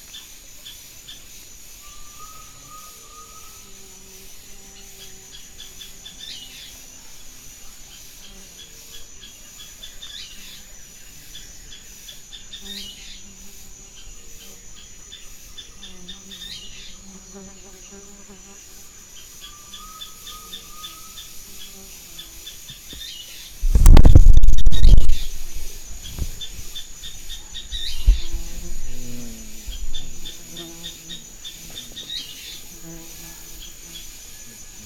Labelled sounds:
Grey-capped Flycatcher (Myiozetetes granadensis)